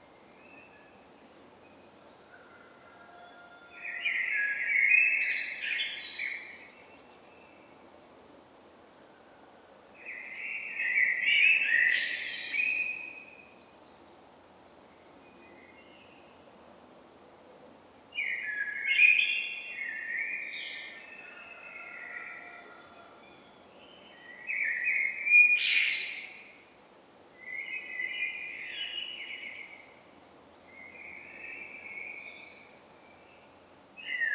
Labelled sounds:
Common Blackbird (Turdus merula)